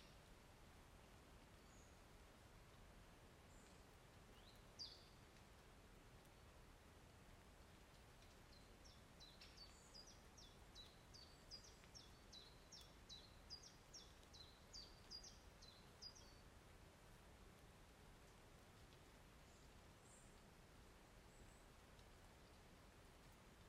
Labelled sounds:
Common Chiffchaff (Phylloscopus collybita)
- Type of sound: song